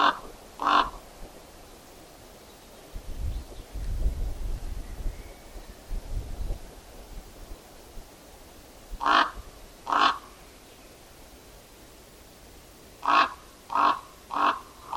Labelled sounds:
Northern Raven (Corvus corax)
- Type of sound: call